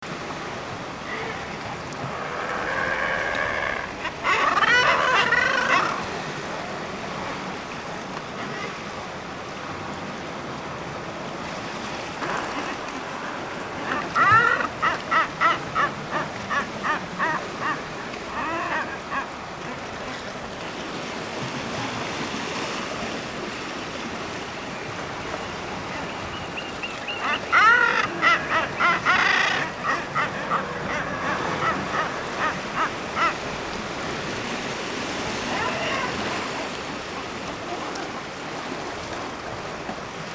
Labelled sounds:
Common Murre (Uria aalge)
- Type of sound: call
- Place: Suðureyri, Westfjords, Iceland
- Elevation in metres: 500
- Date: 1996-06-11